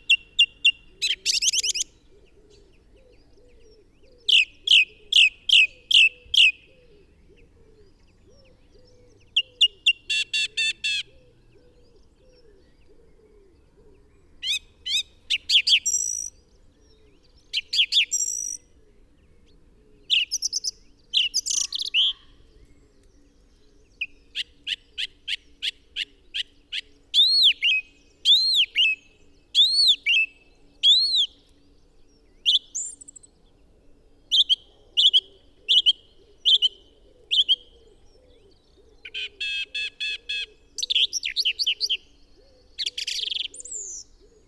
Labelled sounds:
Song Thrush (Turdus philomelos)
- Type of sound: song